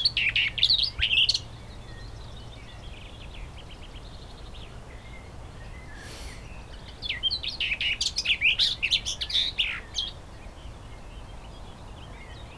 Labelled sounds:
Barred Warbler (Curruca nisoria)
- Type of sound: song